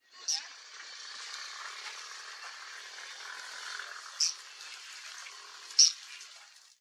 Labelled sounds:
Whiskered Tern (Chlidonias hybrida)
- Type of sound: flight call
- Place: Pak Thale Nature Reserve, Phetchaburi, Thailand
- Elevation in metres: 10
- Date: 2023-11-29 09:30